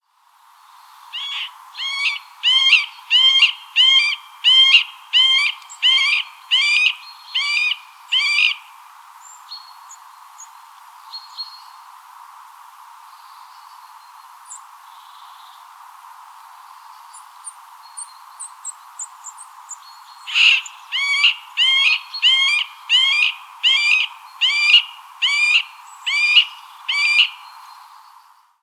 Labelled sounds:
Middle Spotted Woodpecker (Dendrocoptes medius)
- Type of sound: call
- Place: Riesewohld, Dithmarschen, Schleswig-Holstein, Germany
- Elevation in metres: 33
- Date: 2011-03-17